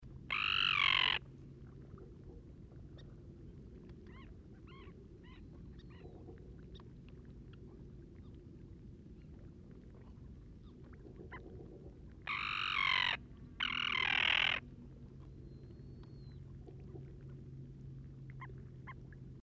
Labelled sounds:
White-cheeked Tern (Sterna repressa)
- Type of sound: call
- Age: adult
- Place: Gayal, Al Bad, Tabuk Province, Saudi Arabia
- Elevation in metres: 0
- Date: 2021-05-31 08:30